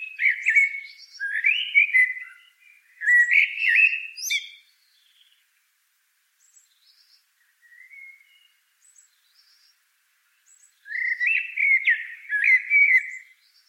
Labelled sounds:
Common Blackbird (Turdus merula)
- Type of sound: song